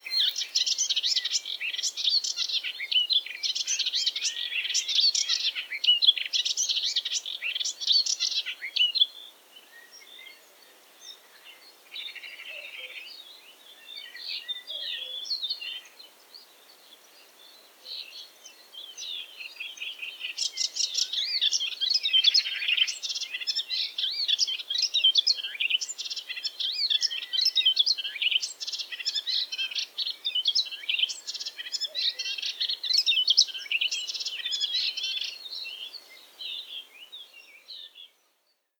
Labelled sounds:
Melodious Warbler (Hippolais polyglotta)
- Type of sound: song
- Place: Marval, Haute-Vienne, Nouvelle-Aquitaine, France
- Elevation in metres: 340
- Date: 2020-05-04 07:30
- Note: Singing from near top of a small Birch in open scrub and bushes at edge of a meadow. Song is exhibiting some mimicry, incorporating some phrases of Blackcap, of which there are many locally